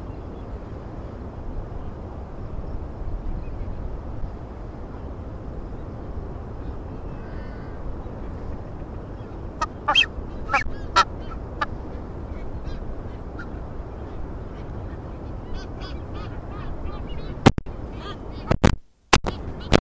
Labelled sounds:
Masked Booby (Sula dactylatra)
- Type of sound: call